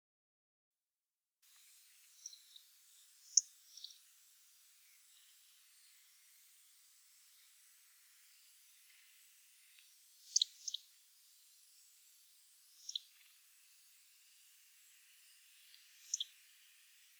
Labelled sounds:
Yellowhammer (Emberiza citrinella)
- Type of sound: call, social calls
- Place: Kiesgrube Thaining (near Vilgertshofen), Landsberg am Lech, Oberbayern, Bayern, Germany
- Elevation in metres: 700
- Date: 2019-12-26 16:09